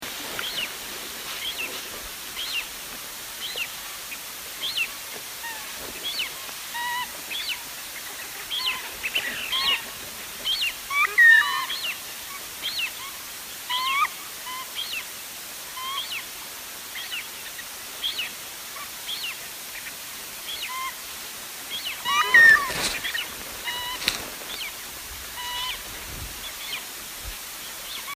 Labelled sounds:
Hooded Grebe (Podiceps gallardoi)
- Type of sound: begging call, call
- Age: juvenile
- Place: Laguna LA4, Meseta Buenos Aires, Santa Cruz, Argentina
- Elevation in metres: 1400
- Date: 2017-02-03 10:30
- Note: Begging calls from a juvenile swimming after its parents, one of whom was carrying another chick on its back. Adult calls can be heard as well. Birds are about 30ft from me. Amplified and high pass filter with Audacity